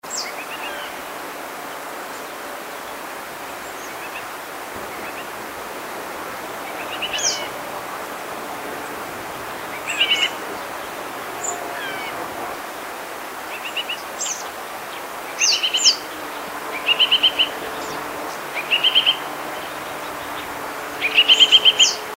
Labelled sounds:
Himalayan White-browed Rosefinch (Carpodacus thura)
- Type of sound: song
- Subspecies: thura
- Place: Chele La, Haa, Bhutan
- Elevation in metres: 3800
- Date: 2012-11-04 09:00
- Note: Several birds well hidden in low scrub next to the road